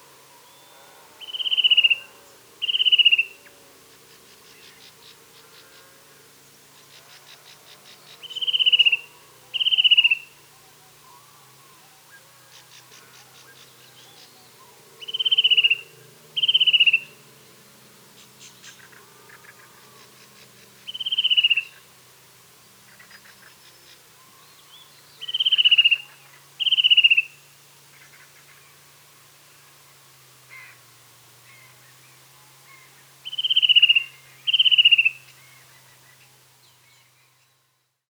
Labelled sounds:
Fan-tailed Cuckoo (Cacomantis flabelliformis)
- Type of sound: song